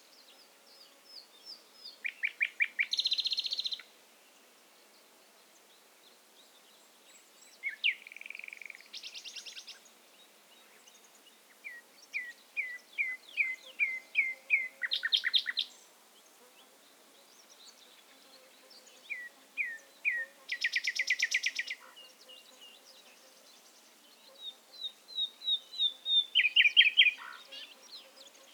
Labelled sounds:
Common Nightingale (Luscinia megarhynchos)
- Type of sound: song